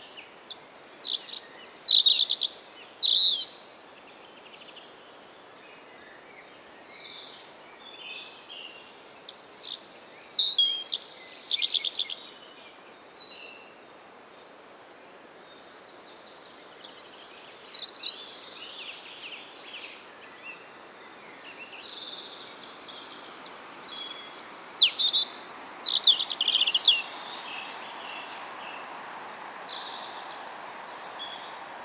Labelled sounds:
European Robin (Erithacus rubecula)
- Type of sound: song